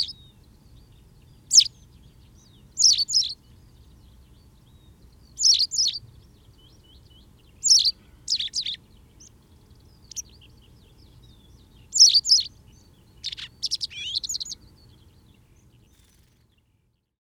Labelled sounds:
White Wagtail (Motacilla alba)
- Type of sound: song